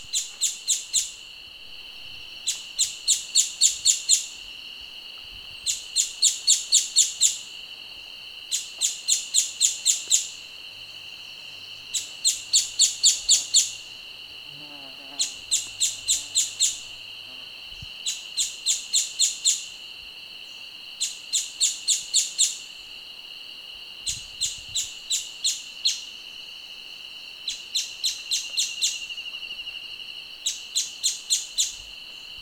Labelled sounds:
Streak-capped Treehunter (Thripadectes virgaticeps)
- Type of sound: call
- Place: Chestnut-capped Piha ProAves reserve, Colombia
- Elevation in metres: 1800
- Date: 2018-09-02 06:30